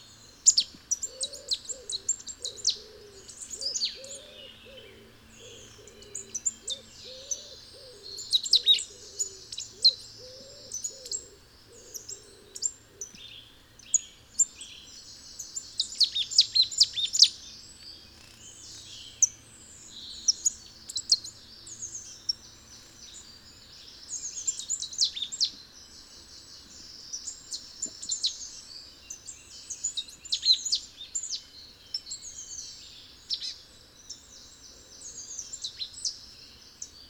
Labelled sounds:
Marsh Tit (Poecile palustris)
- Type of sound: call